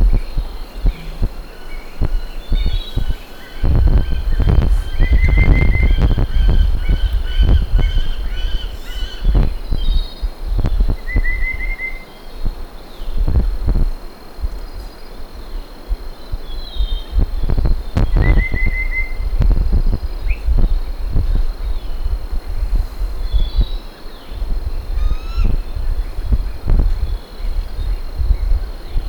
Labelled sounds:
Peregrine Falcon (Falco peregrinus)
- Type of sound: call